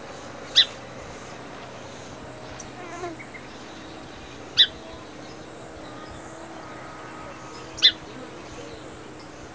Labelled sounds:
Song Sparrow (Melospiza melodia)
- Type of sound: call
- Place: Patagonia State Park, Patagonia, Arizona, United States
- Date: 1992-06-24
- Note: 'chimp' calls